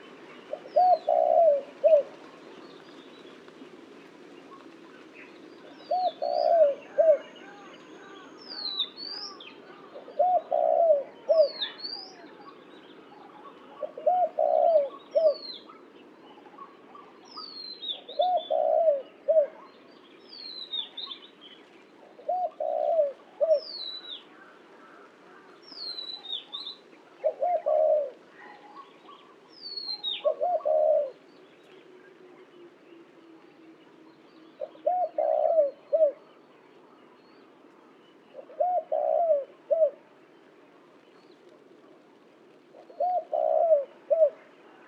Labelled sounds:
Spotted Dove (Spilopelia chinensis)
- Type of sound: song
- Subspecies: chinensis
- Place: Mai Po NR Car Park, Hong Kong, China
- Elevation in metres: 5
- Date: 2012-03-17 17:30
- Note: Normalised, 8dB NR, 6dB LP 1.5kHz, 12dB HP 300Hz